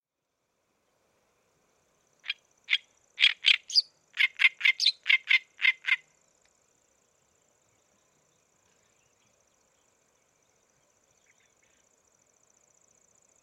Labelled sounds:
Oriental Reed Warbler (Acrocephalus orientalis)
- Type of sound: song
- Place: Muraviovka Park, Russian Federation
- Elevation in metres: 120
- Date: 2016-05-20 20:47